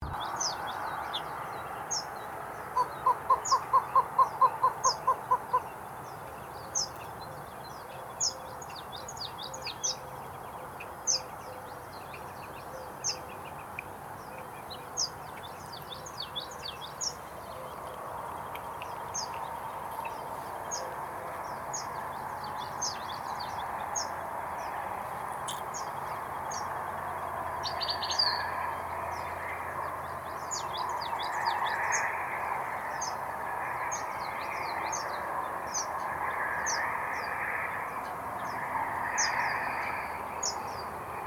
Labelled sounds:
Greater Roadrunner (Geococcyx californianus)
- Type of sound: song
- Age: adult
- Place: West Wetlands Park, Yuma, Yuma County, Arizona, United States
- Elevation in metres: 40
- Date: 2023-04-27 06:30
- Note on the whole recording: About 5m away perched in a mesquite